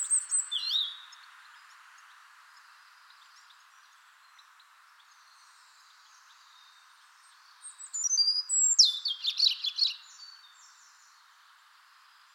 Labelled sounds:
European Robin (Erithacus rubecula)
- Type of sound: song